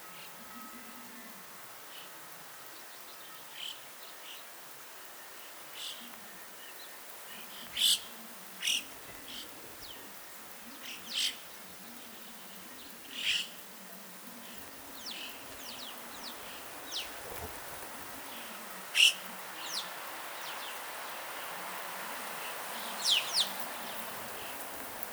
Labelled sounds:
Alpine Chough (Pyrrhocorax graculus)
- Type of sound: flight call
- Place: Le Reposoir, Haute-Savoie, Rhone-Alpes, France
- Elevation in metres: 1600
- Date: 2020-06-12 05:00